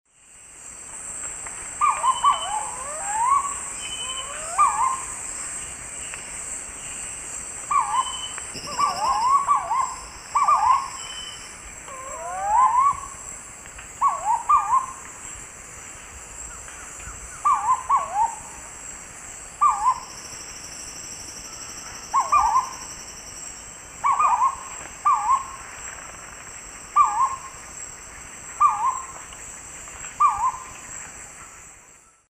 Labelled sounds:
Purple-throated Fruitcrow (Querula purpurata)
- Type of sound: call
- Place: Sucumbíos: 'La Selva Jungle Lodge', n bank Río Napo, Ecuador
- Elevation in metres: 220